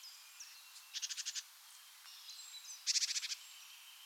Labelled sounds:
Great Tit (Parus major)
- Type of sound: alarm call
- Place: Quinçay, Vienne, Nouvelle-Aquitaine, France
- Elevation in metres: 130
- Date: 2020-04-03 18:27